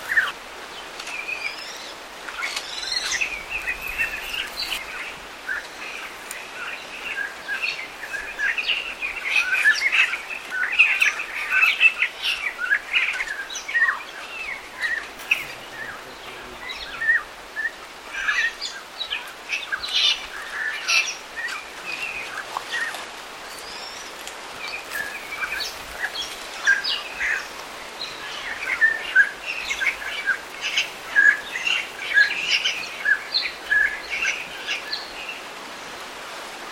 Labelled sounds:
Grey Friarbird (Philemon kisserensis)
- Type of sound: call